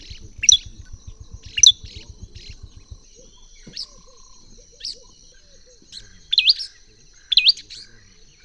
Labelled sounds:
Singing Cisticola (Cisticola cantans)
- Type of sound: song
- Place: Bunyaruguru (near Kichwamba), Rubirizi, Western Region, Uganda
- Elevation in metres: 1000
- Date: 2020-03-10 09:30